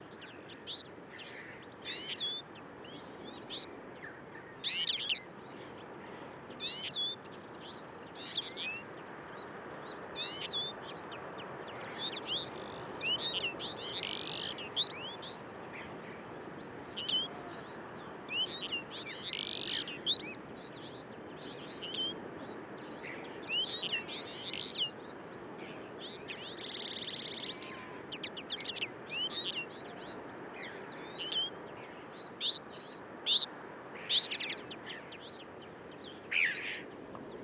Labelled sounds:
Twite (Linaria flavirostris)
- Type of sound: call, song
- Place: Kilchoman, Islay, Scotland, United Kingdom
- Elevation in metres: 10
- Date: 2018-05-25 06:15
- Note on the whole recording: calls & song phrases from 2 pairs; HPF 160Hz for strong wind & surf